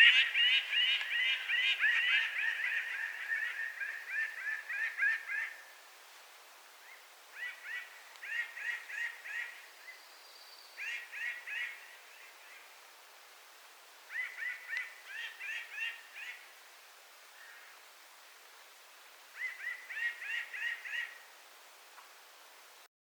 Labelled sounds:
Pinyon Jay (Gymnorhinus cyanocephalus)
- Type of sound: call